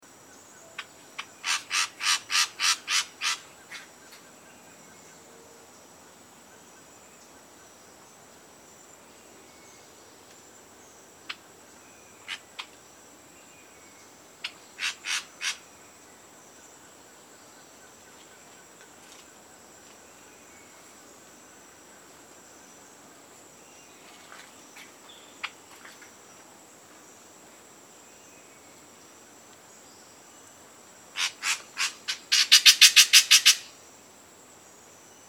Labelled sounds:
Red-throated Ant Tanager (Habia fuscicauda)
- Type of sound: call
- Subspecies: fuscicauda
- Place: La Selva biological station, Heredia, Costa Rica
- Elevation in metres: 60
- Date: 2019-02-01